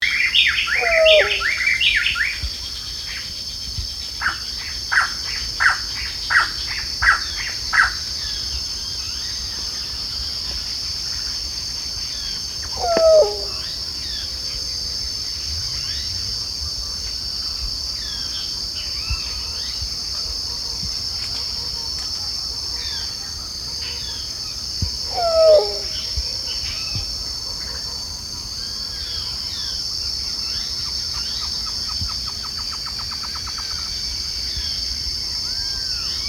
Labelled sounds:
Zigzag Heron (Zebrilus undulatus)
- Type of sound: call
- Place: Fazenda Santa Tereza, Rio Pixaim, Mato Grosso, Brazil
- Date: 2009-05-12 06:27
- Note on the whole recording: calls of adult after playback